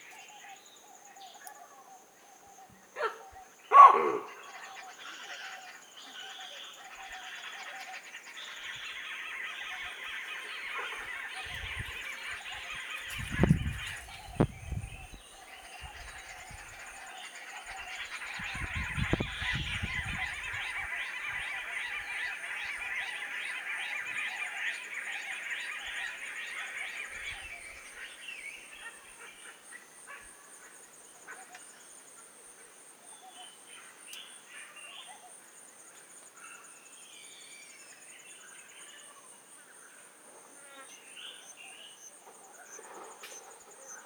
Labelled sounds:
Blackcap Babbler (Turdoides reinwardtii)
- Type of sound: call